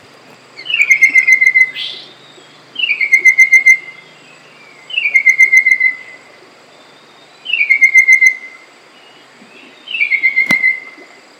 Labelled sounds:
Bocage's Bushshrike (Chlorophoneus bocagei)
- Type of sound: call, song
- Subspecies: jacksoni
- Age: adult
- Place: Shibuye (near Mukumu), Shinyalu, Kakamega County, Kenya
- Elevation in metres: 1600
- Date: 2022-06-08 16:12